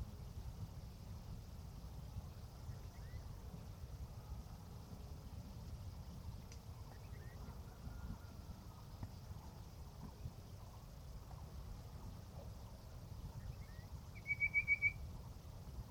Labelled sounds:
Black-chinned Babbler (Cyanoderma pyrrhops)
- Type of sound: song